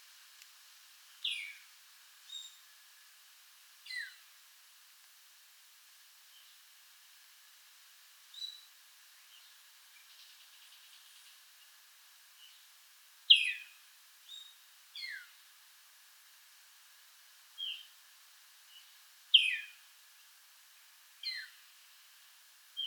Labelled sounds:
Buff-throated Woodcreeper (Xiphorhynchus guttatus)